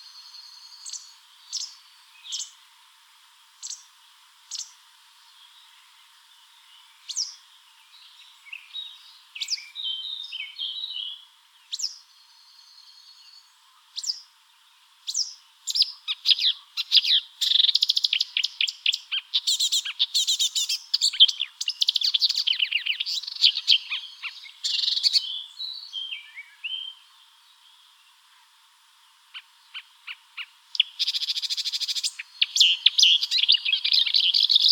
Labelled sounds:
Marsh Warbler (Acrocephalus palustris)
- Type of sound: song